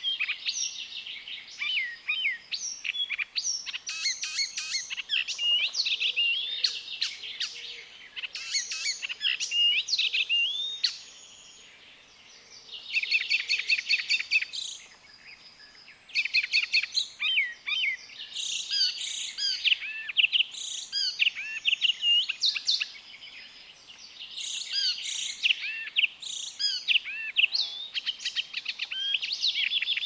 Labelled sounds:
Icterine Warbler (Hippolais icterina)
- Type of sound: song